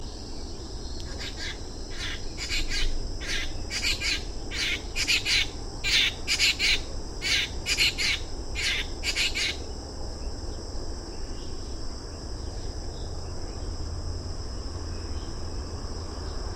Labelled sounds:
Band-backed Wren (Campylorhynchus zonatus)
- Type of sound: song
- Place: Minatitlán, Minatitlán, Veracruz, Mexico
- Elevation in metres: 20
- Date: 2017-01-18 07:30